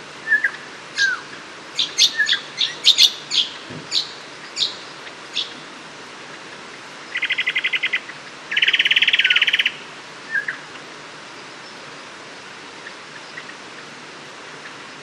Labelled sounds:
Grey-eared Honeyeater (Lichmera incana)
- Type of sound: song